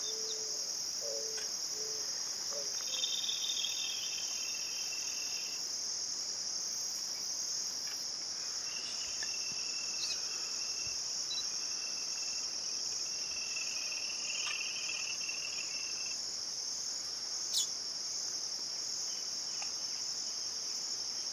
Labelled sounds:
Grey-breasted Crake (Laterallus exilis)
- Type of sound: song
- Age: adult
- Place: Campestre de Goiás, Campestre de Goiás, Goiás, Brazil
- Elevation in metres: 650
- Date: 2019-12-28 7:33